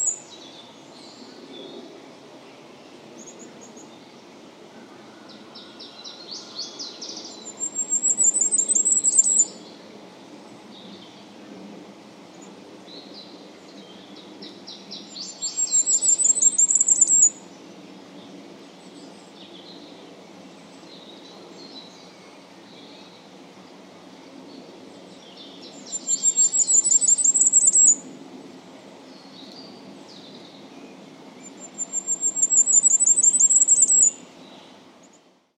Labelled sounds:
Common Firecrest (Regulus ignicapilla)
- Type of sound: song